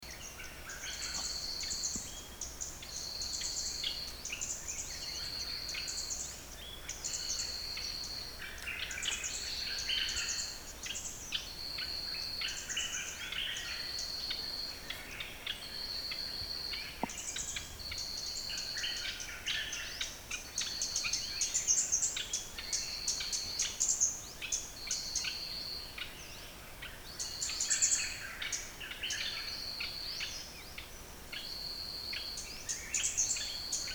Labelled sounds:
Scarlet-backed Flowerpecker (Dicaeum cruentatum)
- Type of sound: call
- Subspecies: cruentatum
- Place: Prey Srorng Community Forest, Oddar Meanchey Province, Cambodia
- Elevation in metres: 60
- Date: 2010-11-17 09:30
- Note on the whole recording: only 95% sure about ID - bird not seen